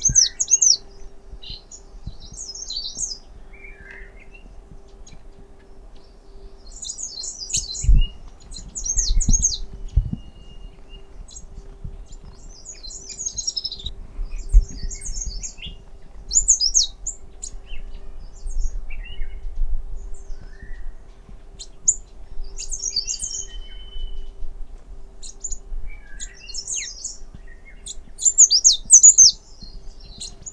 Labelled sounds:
Ashy-throated Warbler (Phylloscopus maculipennis)